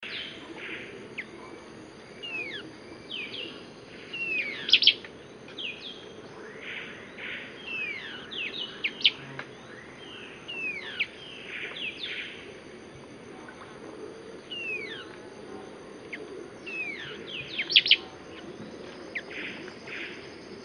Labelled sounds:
Band-tailed Antbird (Hypocnemoides maculicauda)
- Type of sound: call
- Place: R’o Yanayacu area near Muyuna lodge, Loreto, Peru
- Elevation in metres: 90
- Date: 2015-05-26 10:00